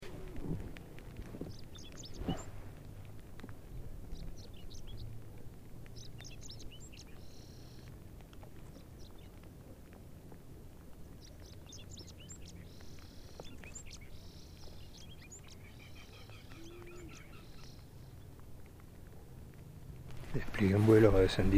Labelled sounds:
Hellmayr's Pipit (Anthus hellmayri)
- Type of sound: song
- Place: Abra Pampa, Cochinoca, Jujuy Province, Argentina
- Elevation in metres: 3500
- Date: 2013-01-20 12:00